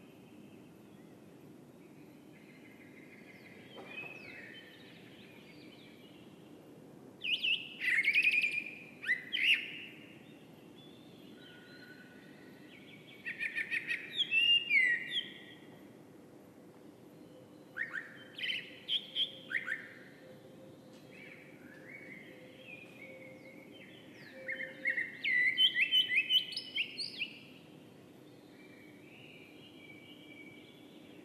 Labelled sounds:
Chinese Blackbird (Turdus mandarinus)